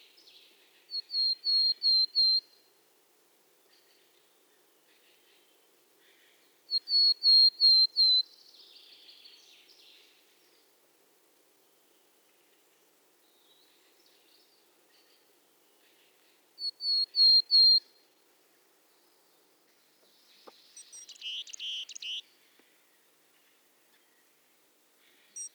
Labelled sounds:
Willow Tit (Poecile montanus)
- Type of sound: song
- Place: Krondiket, Falun, Sweden
- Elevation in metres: 220
- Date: 1979-04-27 04:00
- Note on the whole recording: Two types of song from a bird hidden high up in a pine tree